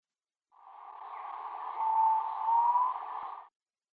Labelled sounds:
Red-legged Tinamou (Crypturellus erythropus)
- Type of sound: song
- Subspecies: idoneus
- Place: Reserva Los Besotes_Vereda Los Besotes (Cerro Los Besotes), municipio Valledupar, Cesar, Colombia
- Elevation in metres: 300
- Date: 2001-05-24
- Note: Bisyllabic song. Very sporadic in this example